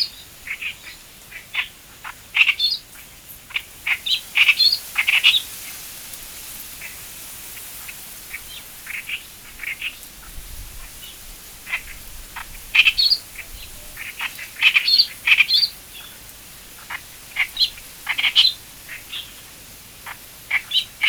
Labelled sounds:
Clamorous Reed Warbler (Acrocephalus stentoreus)
- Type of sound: song